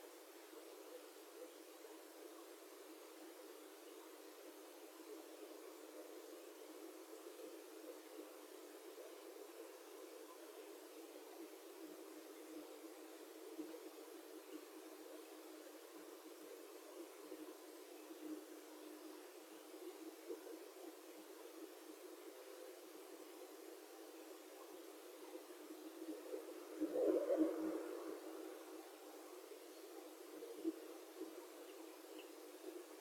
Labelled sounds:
Great Spotted Woodpecker (Dendrocopos major)
- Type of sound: alarm call